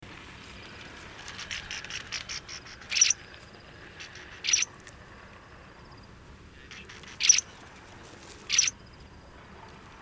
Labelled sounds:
Somali Fiscal (Lanius somalicus)
- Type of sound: call, song
- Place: Awash National Park, Ethiopia
- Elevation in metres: 1000
- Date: 2014-12-23 17:00
- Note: natural vocalization; calls from two birds chasing, and then a few songs from one of them after it landed, in open, tall grasslands with a few scattered trees